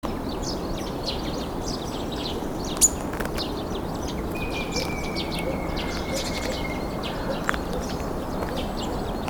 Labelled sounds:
Grey-headed Woodpecker (Picus canus)
- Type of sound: song
- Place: Cheboksary, gorod Cheboksary, Chuvashia, Russian Federation
- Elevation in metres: 150
- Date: 2014-03-12 09:00